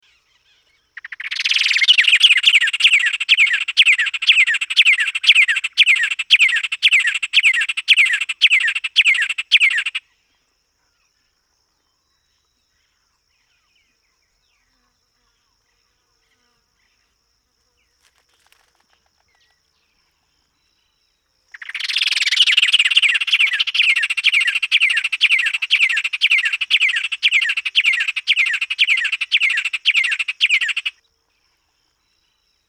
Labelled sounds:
White-rumped Tanager (Cypsnagra hirundinacea)
- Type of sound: song
- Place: Pousada Piuval, Transpantaneira km 12, MT, Brazil
- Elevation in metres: 120
- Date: 2012-10-12 08:45
- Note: duet from a pair of birds about 10 minutes after playback of the same pair in the background of another recording. While singing they were perched on top of a small tree in fairly open savanna but near denser vegetation